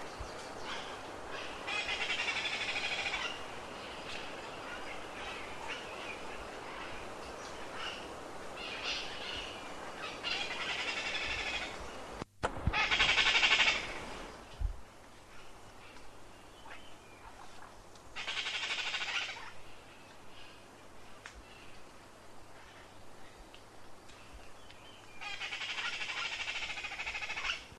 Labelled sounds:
Mitred Parakeet (Psittacara mitratus)
- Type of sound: call